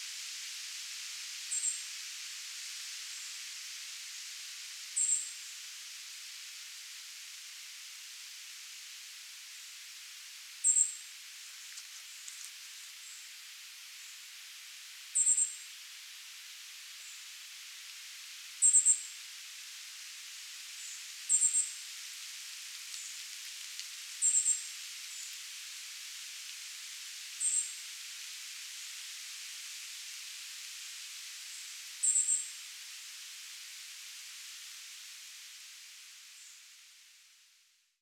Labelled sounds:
Dark-sided Flycatcher (Muscicapa sibirica)
- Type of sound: call